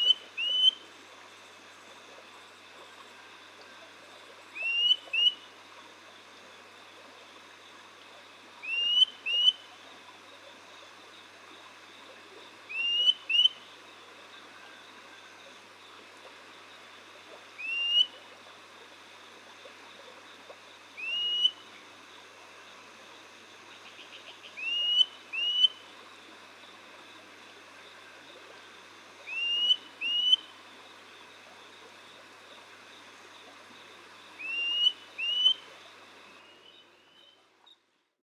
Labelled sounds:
Madagascar Wagtail (Motacilla flaviventris)
- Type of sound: call